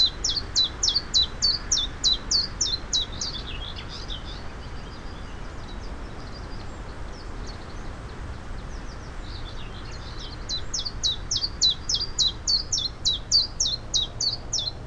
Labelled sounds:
Common Chiffchaff (Phylloscopus collybita)